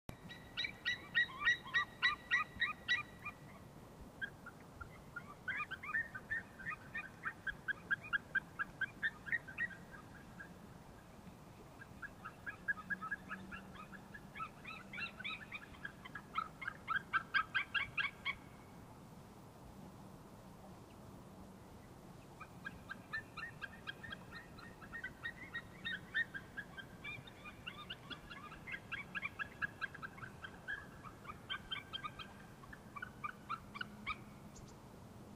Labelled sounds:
White-tailed Eagle (Haliaeetus albicilla)
- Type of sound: call
- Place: Oder-Spree (near Spreenhagen), Brandenburg, Germany
- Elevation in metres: 40
- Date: 2018-09-23 08:40